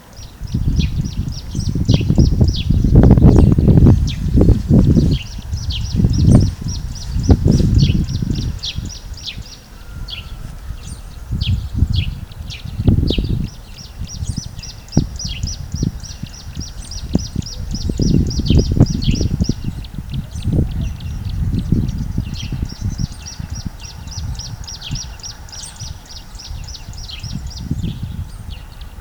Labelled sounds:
Tawny-flanked Prinia (Prinia subflava)
- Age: adult
- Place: University Campus, Maiduguri, Borno, Nigeria
- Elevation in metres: 340
- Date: 2020-09-06 14:30